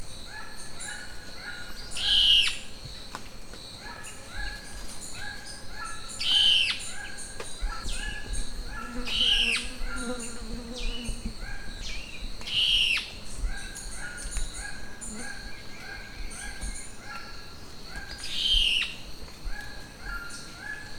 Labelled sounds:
Chestnut-winged Foliage-gleaner (Dendroma erythroptera)
- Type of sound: call
- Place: Los Indios, Pando, BO, Bolivia
- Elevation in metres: 150
- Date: 2005-10-10 09:18
- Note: Agitated call in response to playback of song. track T141. Habitat: Tall riverine forest. Weather: Clear, humid. Perch height: 12m. Distance to observer: 4m. Id-ed by: sight. Sex of main vocalizer: ?. Number vocalizing: 1